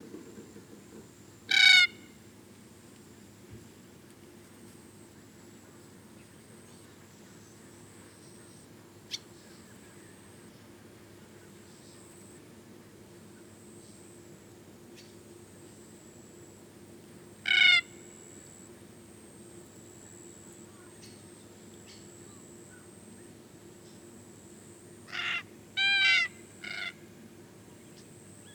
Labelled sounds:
Red-tailed Black Cockatoo (Calyptorhynchus banksii)
- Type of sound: flight call
- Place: Mareeba Wetland Reserve, Queensland, Australia
- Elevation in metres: 400
- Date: 2009-09-08 07:00